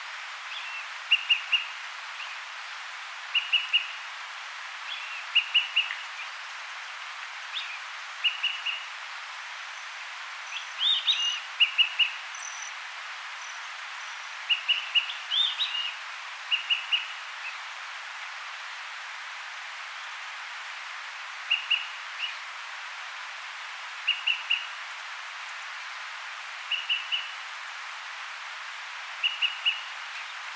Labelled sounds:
Olive-sided Flycatcher (Contopus cooperi)
- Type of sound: call, song
- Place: Wild Basin, Rocky Mountain National Park, Colorado, United States
- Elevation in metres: 3000
- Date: 2016-07-29 10:00
- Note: This adult bird kept calling this three note pip pip pip call over and over again. Later on I also saw another adult and at least one juv. Sitting at the top of a pine tree. Also heard the 'three beers' part of the song from a different adult